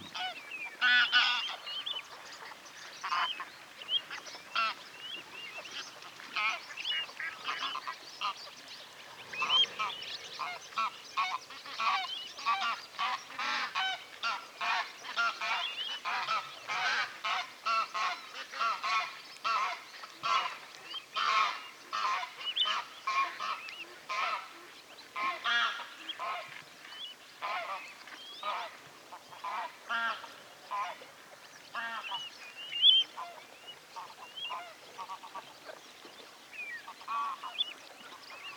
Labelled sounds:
Pacific Golden Plover (Pluvialis fulva)
- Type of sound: flight call